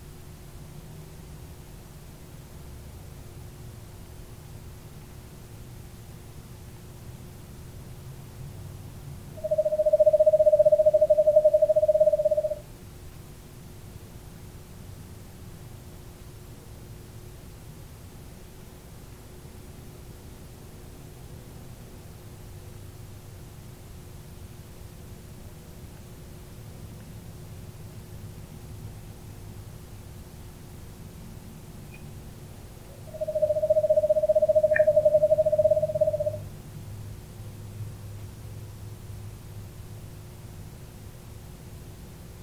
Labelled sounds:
Eastern Screech Owl (Megascops asio)
- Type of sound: call